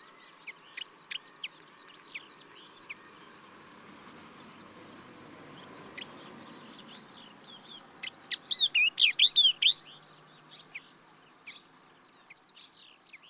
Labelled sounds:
Yellow-eyed Babbler (Chrysomma sinense)